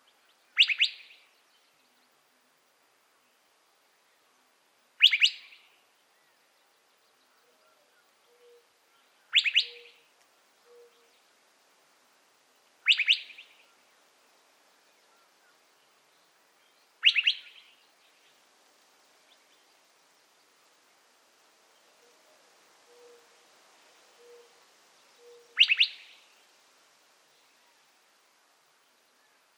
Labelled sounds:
Curve-billed Thrasher (Toxostoma curvirostre)
- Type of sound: call